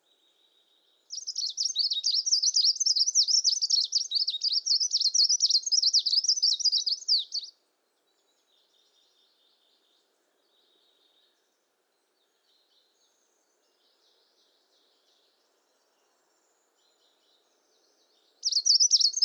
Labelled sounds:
Two-barred Warbler (Phylloscopus plumbeitarsus)
- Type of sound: song
- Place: Bol'shaya Rechka, Irkutsky District, Irkutskaya oblast', Russian Federation
- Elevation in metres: 460
- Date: 2019-06-18 11:00